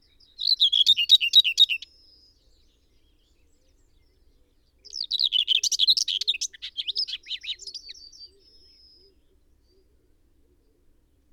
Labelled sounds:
Common Whitethroat (Curruca communis)